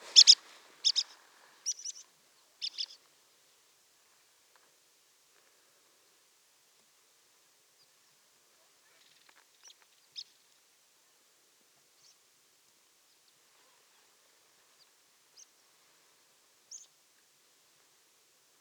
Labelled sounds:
Water Pipit (Anthus spinoletta)
- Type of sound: alarm call, call, flight call
- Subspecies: blakistoni
- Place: Chandmani, Khovd, Mongolia
- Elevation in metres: 3400
- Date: 2022-08-28 10:00